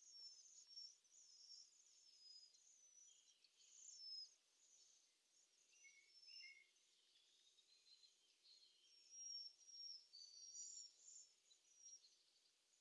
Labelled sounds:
Japanese Waxwing (Bombycilla japonica)
- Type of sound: call